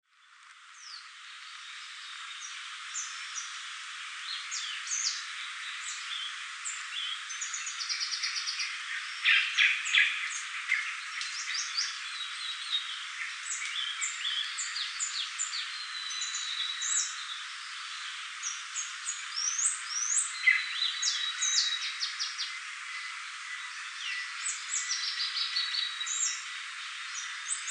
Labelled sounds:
Thick-billed Seedeater (Crithagra burtoni)
- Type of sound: song
- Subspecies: albifrons
- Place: Gatwamba Forest, Kenya
- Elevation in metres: 2300
- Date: 2015-11-02 10:10
- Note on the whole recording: This species is a good mimic, singing a very close approximation of Brown Woodland Warbler. A real Brown Woodland Warbler also calls a few times through the cut